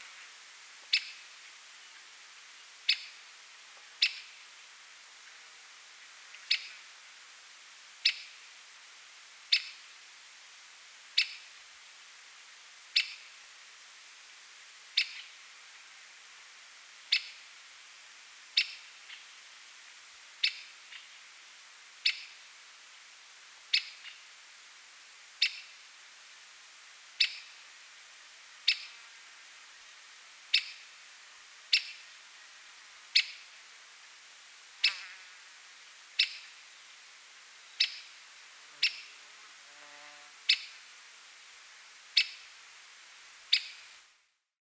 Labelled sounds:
White-winged Woodpecker (Dendrocopos leucopterus)
- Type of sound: call